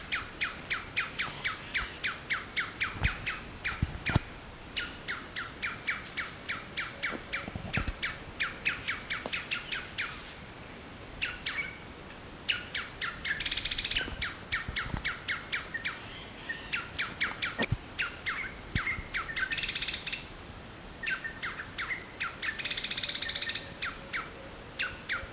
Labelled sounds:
Yellow-eyed Bristlebill (Bleda ugandae)
- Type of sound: call
- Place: Semuliki Forest NP, Uganda
- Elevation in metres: 700
- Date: 2023-07-04 11:30